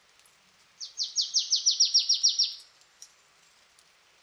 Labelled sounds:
Marsh Tit (Poecile palustris)
- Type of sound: song
- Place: Galez, Hautes-Pyrénées, Occitanie, France
- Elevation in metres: 460
- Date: 2021-01-30 09:19